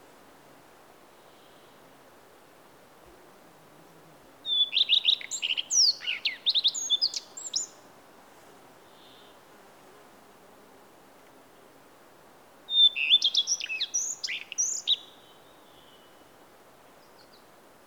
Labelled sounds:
Common Redstart (Phoenicurus phoenicurus)
- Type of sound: song